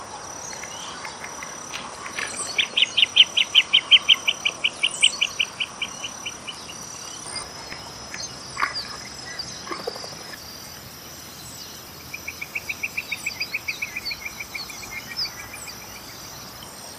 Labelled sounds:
Masked Duck (Nomonyx dominicus)
- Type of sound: call, song
- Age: adult
- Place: Setor Samambaia, mata seca, perto da UFG-Agronomia, Goiânia-Goiás, Brazil
- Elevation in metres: 750
- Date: 2020-02-24 6:01